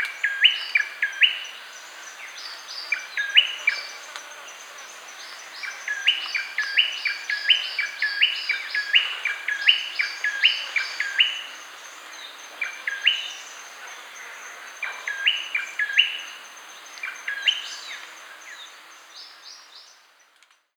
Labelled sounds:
Rufous-tailed Tailorbird (Orthotomus sericeus)
- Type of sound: song